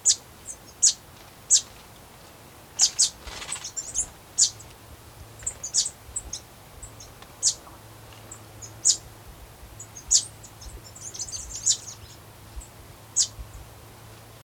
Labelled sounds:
Masked Flowerpiercer (Diglossa cyanea)